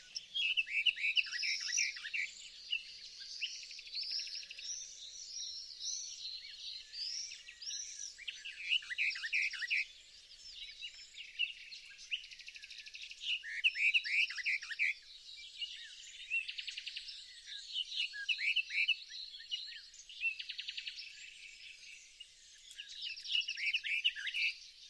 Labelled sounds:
Western Orphean Warbler (Curruca hortensis)
- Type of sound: song